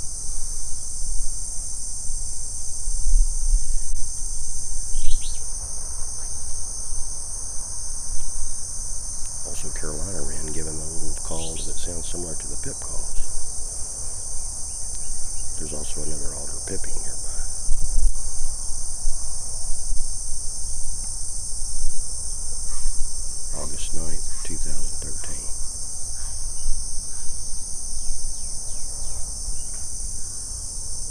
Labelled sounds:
Alder Flycatcher (Empidonax alnorum)